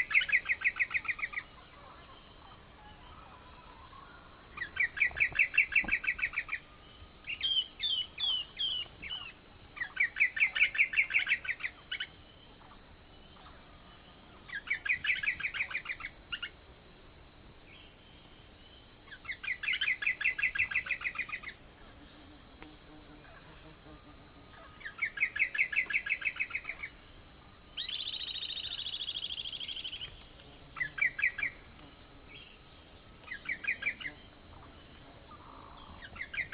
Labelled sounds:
Dusky Antbird (Cercomacroides tyrannina)